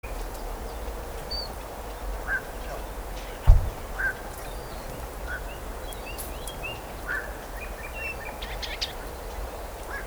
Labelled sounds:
Black-crowned Night Heron (Nycticorax nycticorax)
- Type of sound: flight call
- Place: Temirlan, Ordabasy District, South Kazakhstan, Kazakhstan
- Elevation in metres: 280
- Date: 2014-05-15 06:00